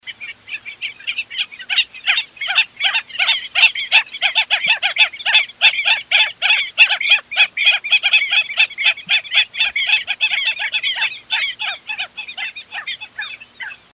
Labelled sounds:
White-backed Stilt (Himantopus melanurus)
- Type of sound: song
- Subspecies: melanurus
- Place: Ribeirão Claro, Brazil
- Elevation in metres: 000
- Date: 2006-08-20 16:30